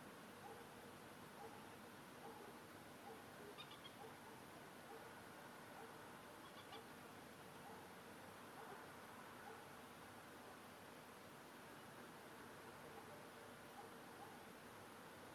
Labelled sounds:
Common Moorhen (Gallinula chloropus)